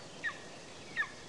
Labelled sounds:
Golden Eagle (Aquila chrysaetos)
- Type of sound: begging call
- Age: nestling
- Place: Lycksele Municipality, Västerbottens län, Sweden
- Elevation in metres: 220
- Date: 2022-06-04 01:45
- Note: Two unmodified begging calls from a Golden Eagle nestling. Begging calls are repeated in series of variable length. Territory code: Lyk10AC; coordinates given are not for that site but for the center of Lycksele municipality. Habitat: hillside with coniferous forest of pine (Pinus sylvestris) and spruce (Picea abies), altidude: approx. 280 m asl